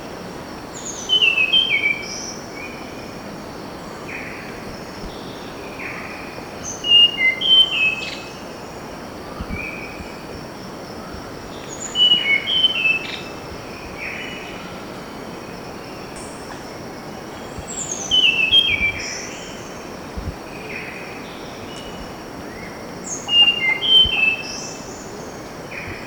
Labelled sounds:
Sulawesi Blue Flycatcher (Cyornis omissus)
- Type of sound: song